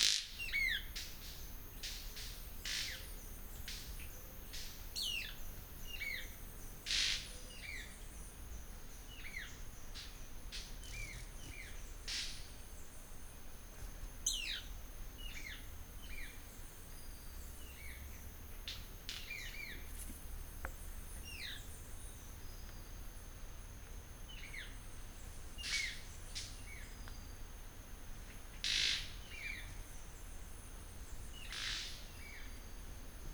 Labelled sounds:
Golden-collared Manakin (Manacus vitellinus)